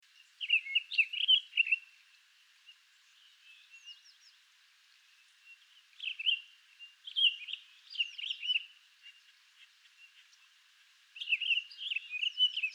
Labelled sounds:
Townsend's Solitaire (Myadestes townsendi)
- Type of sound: call, song
- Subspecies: townsendi
- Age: adult
- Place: Portal, Arizona, United States
- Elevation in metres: 1400
- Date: 2022-12-15 10:28
- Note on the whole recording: starts with a few song phrases from one bird, then switches to another singing intermittently, often starting with whisper song and building, then quiet again, from a perch under the canopy of an oak tree, starting to call right at the end before flying down to feed in a juniper; interval shortened at 5:34, when it returned to a different perch in the same oak tree, moved several times, singing briefly, but mostly going silent